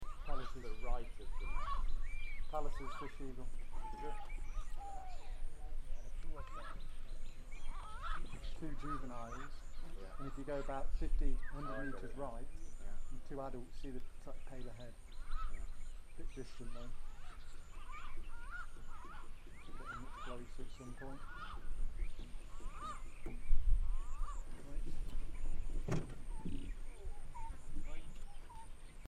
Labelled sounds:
Grey-headed Fish Eagle (Haliaeetus ichthyaetus)
- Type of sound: call
- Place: Kaziranga National Park, Assam, India
- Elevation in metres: 80
- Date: 2011-04-12 10:45
- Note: unfortunately a lot of talking on this cut